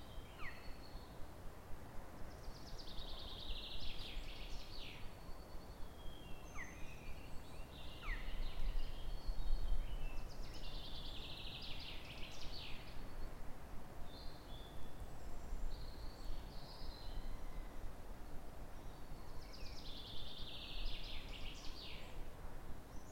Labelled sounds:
Black Woodpecker (Dryocopus martius)